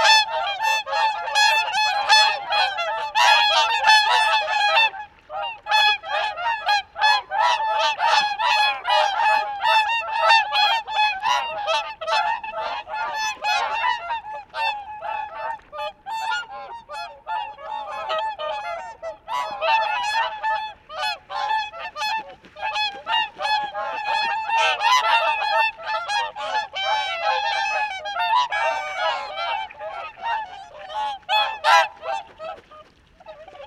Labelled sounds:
Whooper Swan (Cygnus cygnus)
- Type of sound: call